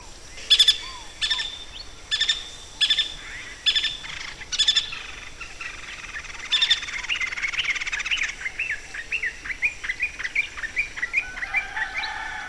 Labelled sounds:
Golden-cheeked Woodpecker (Melanerpes chrysogenys)
- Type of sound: call
- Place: Zipolite, Oaxaca, Mexico
- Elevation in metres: 0
- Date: 2001-03-15 07:00
- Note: ID certainty 100%. (Archiv. tape 123 side A track 1 seq. A)